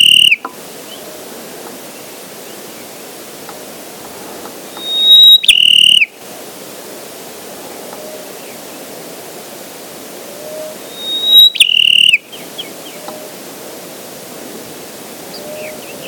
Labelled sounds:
African Rock Pipit (Anthus crenatus)
- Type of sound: song